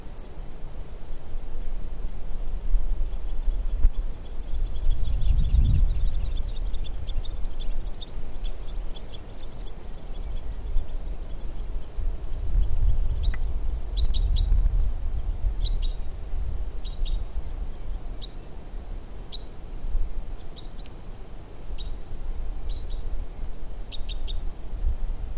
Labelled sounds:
Red Crossbill (Loxia curvirostra)
- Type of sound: call, flight call
- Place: Rilski manastir, Rila, Kyustendil Province, Bulgaria
- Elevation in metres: 1900
- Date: 2014-06-02 13:30